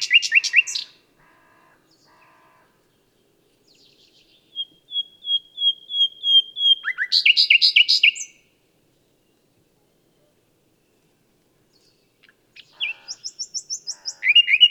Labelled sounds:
Common Nightingale (Luscinia megarhynchos)
- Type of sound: song